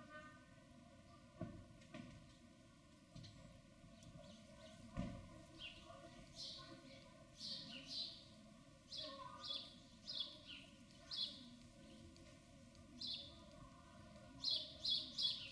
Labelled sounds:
House Sparrow (Passer domesticus)